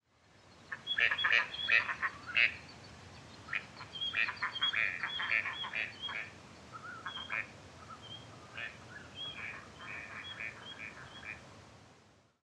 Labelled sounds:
Gadwall (Mareca strepera)
- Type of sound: call, duet
- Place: Fårskäret, Nordmaling Municipality, Västerbottens län, Sweden
- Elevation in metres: 0
- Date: 2023-05-03 20:00
- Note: SNR 42dB (ISO/ITU)